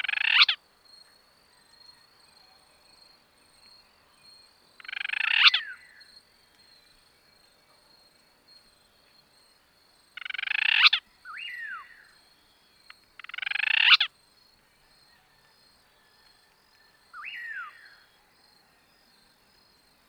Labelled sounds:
White-throated Flycatcher (Empidonax albigularis)
- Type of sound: song